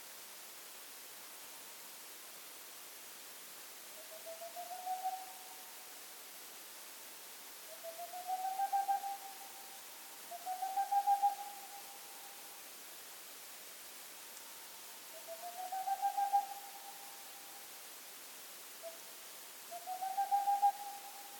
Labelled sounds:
Boreal Owl (Aegolius funereus)
- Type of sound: song